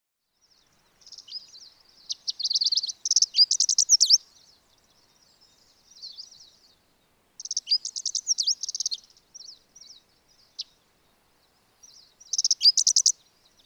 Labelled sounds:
Rufous-breasted Accentor (Prunella strophiata)